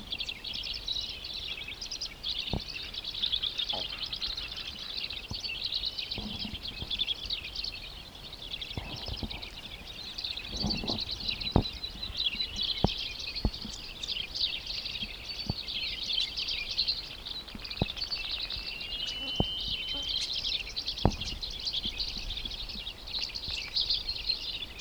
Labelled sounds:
Melodious Lark (Mirafra cheniana)